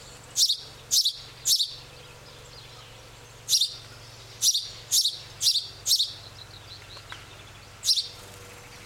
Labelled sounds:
House Sparrow (Passer domesticus)
- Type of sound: call
- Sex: male
- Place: Plourhan, Côtes-d'Armor, Bretagne, France
- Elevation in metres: 70
- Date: 2020-07-14 11:00